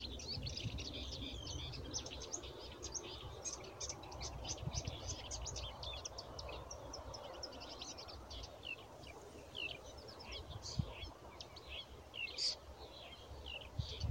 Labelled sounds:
Marsh Warbler (Acrocephalus palustris)
- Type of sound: song
- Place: Mala Kopanica, Općina Velika Kopanica, Brodsko-posavska županija, Croatia
- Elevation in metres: 80
- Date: 2020-05-22 07:00